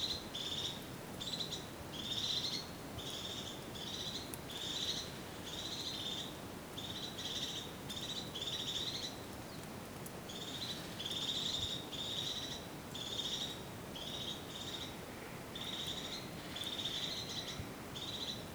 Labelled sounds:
European Crested Tit (Lophophanes cristatus)
- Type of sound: call
- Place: Rahkla, Vinni Parish, Lääne-Viru County, Estonia
- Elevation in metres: 130
- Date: 2024-02-28 14:30